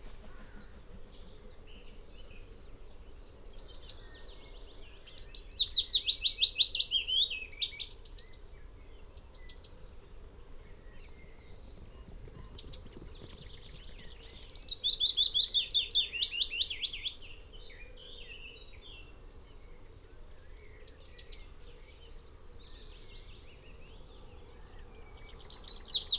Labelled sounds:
Willow Warbler (Phylloscopus trochilus)
- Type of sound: song